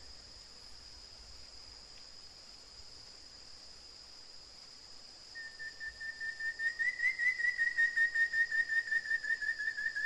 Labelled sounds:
Rufous-fronted Antthrush (Formicarius rufifrons)
- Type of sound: song